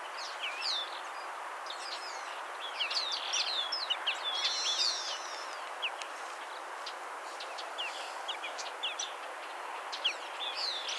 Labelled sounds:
Lesser Yellowlegs (Tringa flavipes)